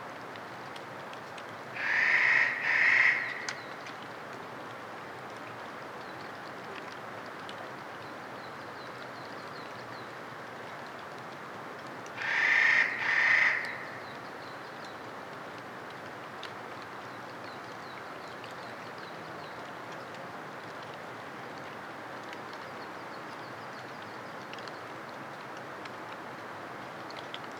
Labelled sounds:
Spotted Nutcracker (Nucifraga caryocatactes)
- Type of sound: call